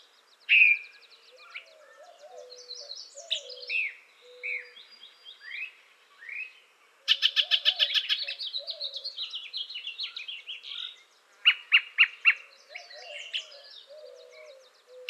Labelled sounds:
Yellow-breasted Chat (Icteria virens)
- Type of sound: song